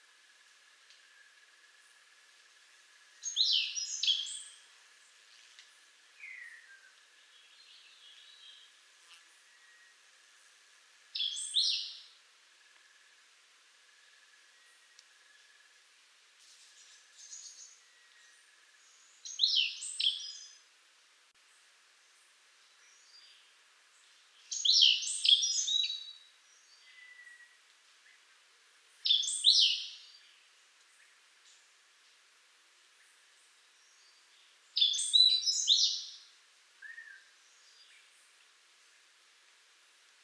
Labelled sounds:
Orange-billed Nightingale-Thrush (Catharus aurantiirostris)
- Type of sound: song